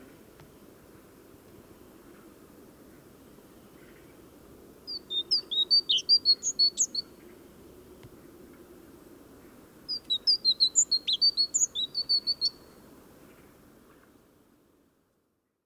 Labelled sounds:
Great Tit (Parus major)
- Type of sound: song